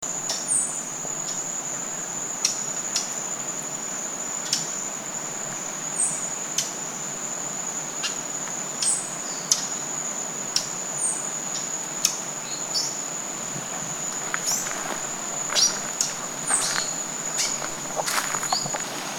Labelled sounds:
Flame-crested Tanager (Loriotus cristatus)
- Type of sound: call
- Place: Sucupira - Santa Cruz Cabrália, Bahia, Brazil
- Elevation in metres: 80
- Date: 2015-09-25 07:00
- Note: FCF01529 - Fonoteca Casa da Floresta